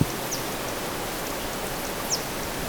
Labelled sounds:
Rock Martin (Ptyonoprogne fuligula)
- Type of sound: call
- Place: Rock wall, Chita Forest, southern Udzungwa Scarp (btw Funo and Suni camps), Tanzania
- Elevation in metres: 1348
- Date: 2019-07-22 10:27